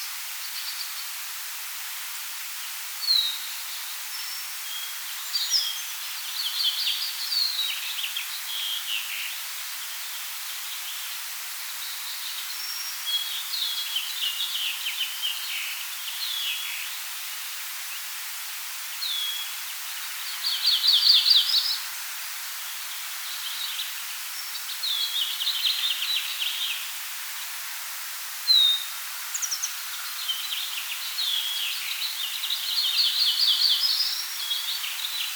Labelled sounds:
Audubon's Warbler (Setophaga auduboni)
- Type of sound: song